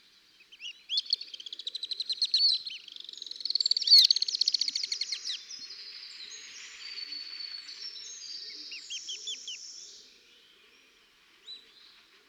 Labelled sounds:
Alpine Swift (Tachymarptis melba)
- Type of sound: call, flight call, song
- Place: Somontano de Barbastro (near Radiquero), Huesca, Aragon, Spain
- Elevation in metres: 750
- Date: 2022-05-20 07:00